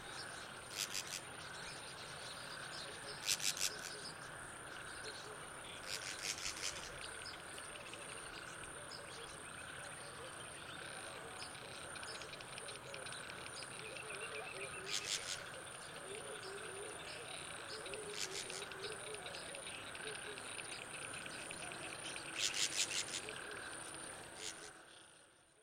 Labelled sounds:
Yellow-billed Shrike (Corvinella corvina)
- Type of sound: call
- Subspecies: corvina
- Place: Korhogo, Région des Savanes, Ivory Coast
- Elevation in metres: 340
- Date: 2017-05-05 07:00
- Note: A few birds chattering in a vegetable gardens area